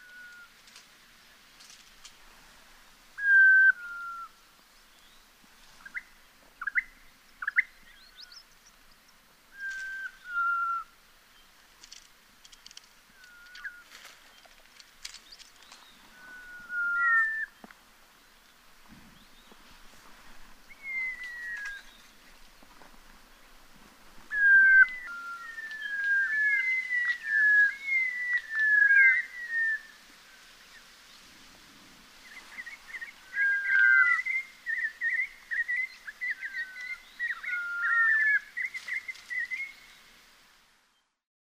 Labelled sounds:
White-winged Chough (Corcorax melanorhamphos)
- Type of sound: call